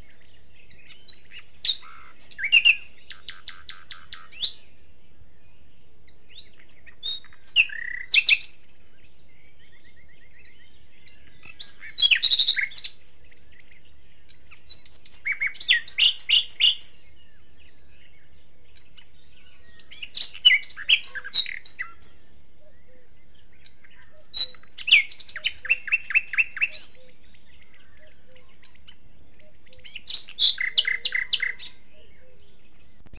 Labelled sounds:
Common Nightingale (Luscinia megarhynchos)